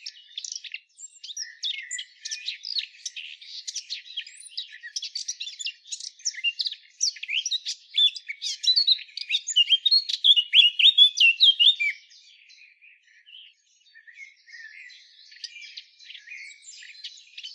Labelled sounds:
Eurasian Blackcap (Sylvia atricapilla)
- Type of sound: song